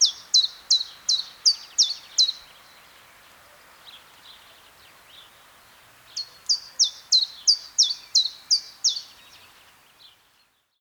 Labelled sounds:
Common Chiffchaff (Phylloscopus collybita)
- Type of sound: song